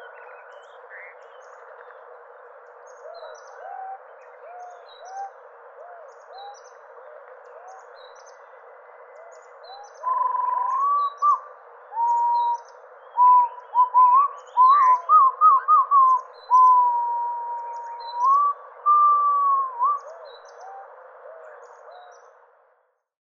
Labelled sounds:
Wedge-tailed Green Pigeon (Treron sphenurus)
- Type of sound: song